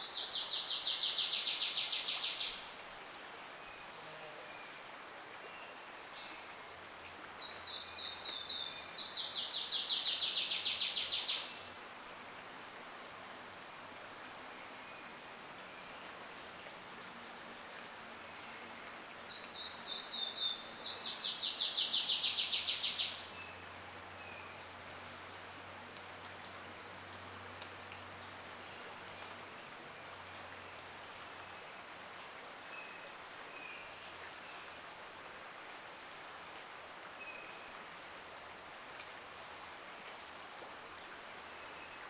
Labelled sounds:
Buff-rumped Warbler (Myiothlypis fulvicauda)
- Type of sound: song